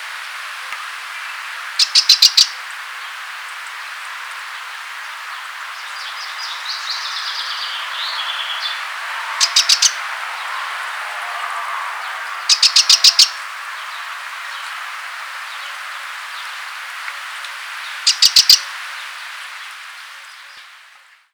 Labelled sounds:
Sardinian Warbler (Curruca melanocephala)